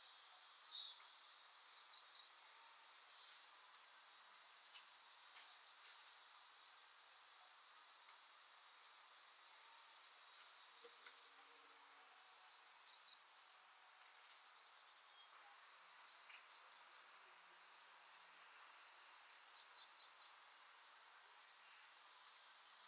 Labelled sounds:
Pallas's Grasshopper Warbler (Helopsaltes certhiola)
- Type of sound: song